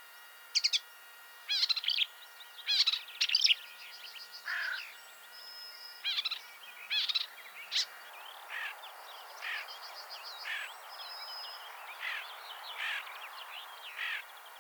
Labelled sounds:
Marsh Warbler (Acrocephalus palustris)